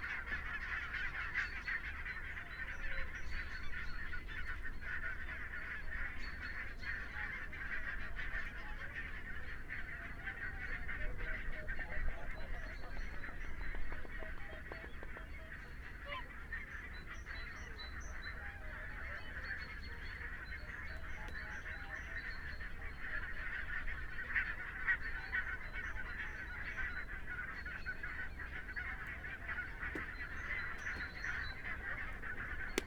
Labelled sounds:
Barnacle Goose (Branta leucopsis)